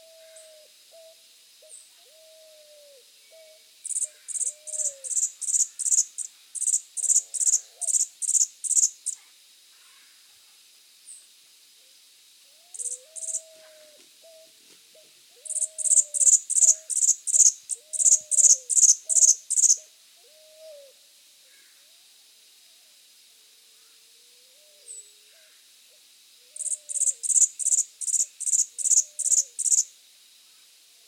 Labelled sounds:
Glittering-throated Emerald (Chionomesa fimbriata)
- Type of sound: dawn song